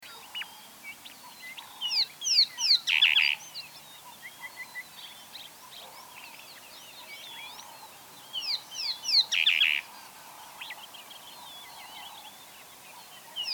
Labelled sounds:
Rattling Cisticola (Cisticola chiniana)
- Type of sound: song
- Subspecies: chiniana
- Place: Polokwane Game Reserve, Polokwane, Limpopo, South Africa
- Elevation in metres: 1300
- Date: 2019-10-29 06:32